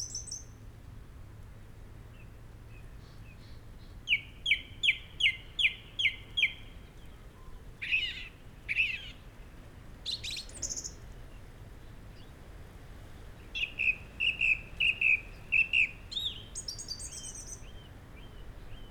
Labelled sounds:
Song Thrush (Turdus philomelos)
- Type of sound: song